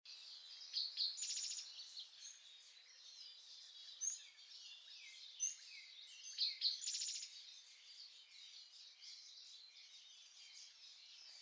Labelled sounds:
Spotted Towhee (Pipilo maculatus)
- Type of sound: song
- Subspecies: montanus
- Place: Portal, Arizona, United States
- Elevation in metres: 1400
- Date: 2011-06-19 06:42